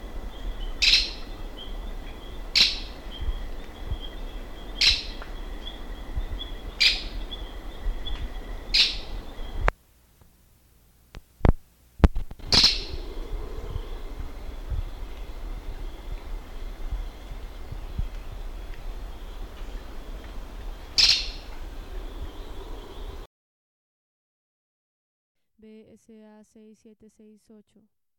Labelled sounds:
Streak-capped Treehunter (Thripadectes virgaticeps)